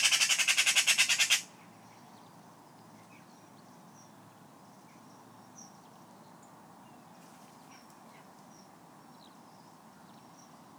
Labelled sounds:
Eurasian Magpie (Pica pica)
- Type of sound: call